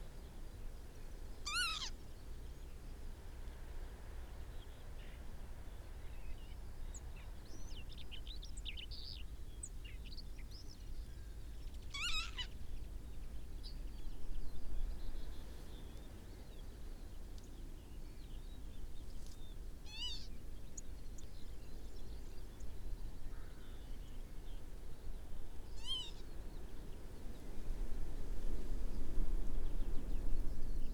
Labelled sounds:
Northern Lapwing (Vanellus vanellus)
- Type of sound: call